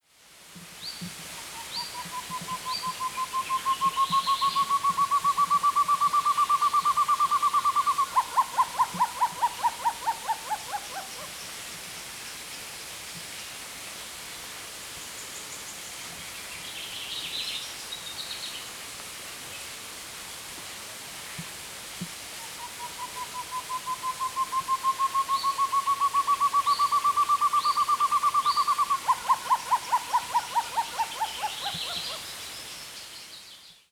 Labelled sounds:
Short-tailed Antthrush (Chamaeza campanisona)
- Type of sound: song
- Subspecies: boliviana
- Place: Florida, Santa Cruz, Bolivia
- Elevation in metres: 1100
- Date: 2015-08-28 07:30